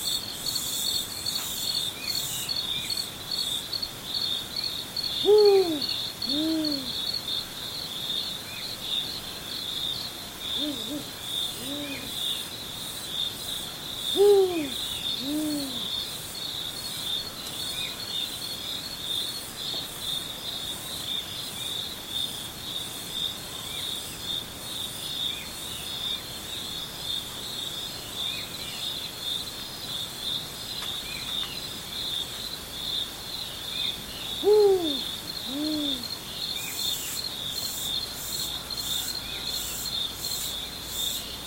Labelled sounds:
Spotted Eagle-Owl (Bubo africanus)
- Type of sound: call
- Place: Grahamstown, Western District, Eastern Cape, South Africa
- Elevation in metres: 550
- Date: 2014-11-09 04:30
- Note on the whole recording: Male and female heard calling during the dawn chorus in a suburban garden